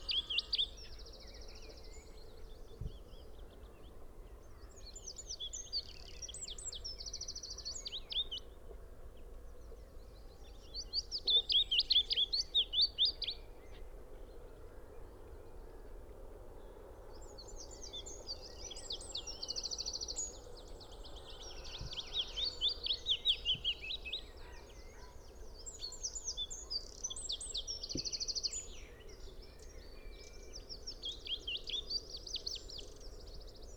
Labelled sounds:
Willow Warbler (Phylloscopus trochilus)
- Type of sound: song